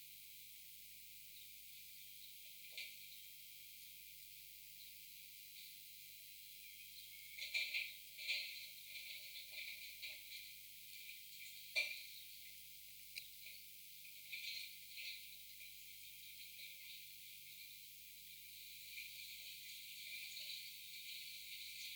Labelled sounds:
Cyprian Plump Bush-cricket (Isophya mavromoustakisi)
- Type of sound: calling song